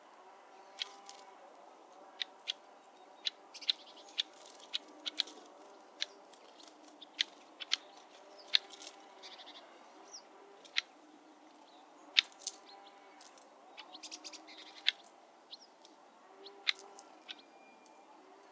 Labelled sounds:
Bluethroat (Luscinia svecica)
- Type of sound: call
- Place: Degernäs, Umeå, Västerbottens län, Sweden
- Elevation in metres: 10
- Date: 2018-08-22 07:00